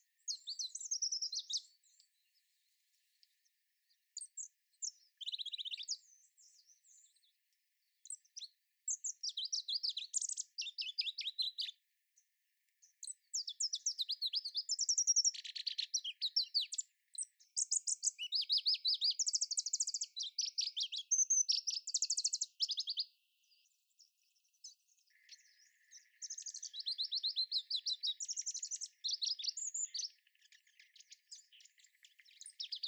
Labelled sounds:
Pallas's Leaf Warbler (Phylloscopus proregulus)
- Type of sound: song